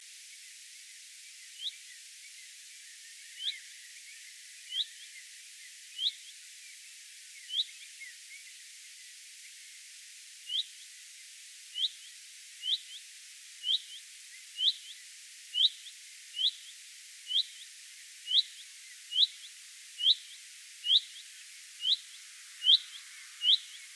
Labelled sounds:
Common Chaffinch (Fringilla coelebs)
- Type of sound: call
- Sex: male
- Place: Straumsbukta SNI, Norway
- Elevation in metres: 10
- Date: 2017-05-03 18:00
- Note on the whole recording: Zoom H5, Primo 172 mic stereo SASS